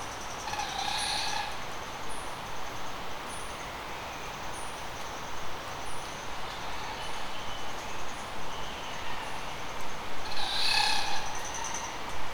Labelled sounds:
African Broadbill (Smithornis capensis)